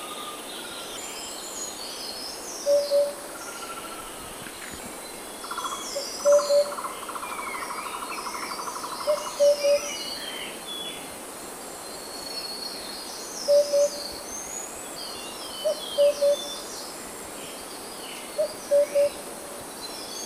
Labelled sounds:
Sunda Cuckoo (Cuculus lepidus)
- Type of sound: song